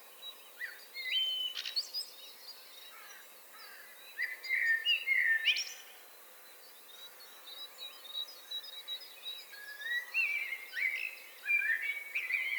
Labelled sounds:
Common Blackbird (Turdus merula)